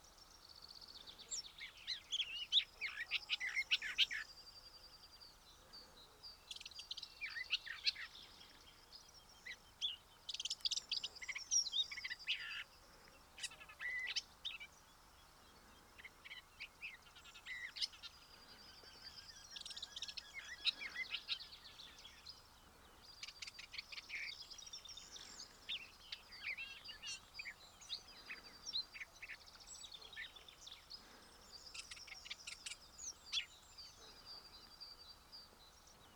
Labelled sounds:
Western Orphean Warbler (Curruca hortensis)
- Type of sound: song
- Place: La Puebla de Castro, Huesca, Aragón, Spain
- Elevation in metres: 650
- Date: 2017-04-15 09:30